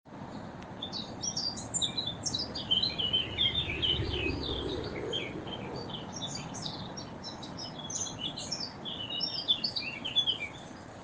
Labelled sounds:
Eurasian Blackcap (Sylvia atricapilla)
- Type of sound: song
- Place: Gijón (near Deva), Asturias, Principado de Asturias, Spain
- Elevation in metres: 180
- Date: 2020-07-08 10:32